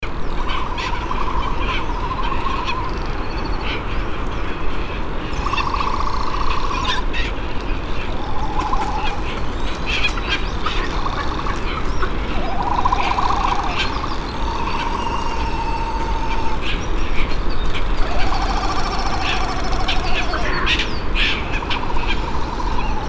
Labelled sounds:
Great Frigatebird (Fregata minor)
- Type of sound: call, flight call
- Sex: female, male
- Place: Sand Island Midway Atoll, United States
- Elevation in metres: 10
- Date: 2012-03-15 14:20
- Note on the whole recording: Great frigate bird soundscape ... parabolic ... very windy